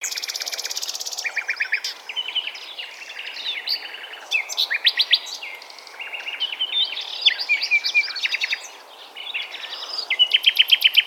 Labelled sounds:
Common Nightingale (Luscinia megarhynchos)
- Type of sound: song
- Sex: male
- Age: adult
- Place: Great Britain (near Martlesham), Suffolk, England, United Kingdom
- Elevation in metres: 30
- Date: 2021-05-03 07:30
- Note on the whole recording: Multiple nightingales singing (probably in competition) on a sunny morning . Habitat: Gorse, heath